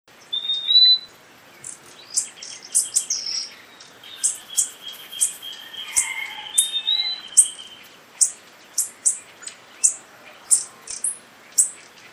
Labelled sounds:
Purple-throated Euphonia (Euphonia chlorotica)
- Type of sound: song
- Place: Santa Rita do Novo Destino, Goiás, Chácara Jayrson, Brazil
- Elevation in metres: 500
- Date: 2018-09-23 13:15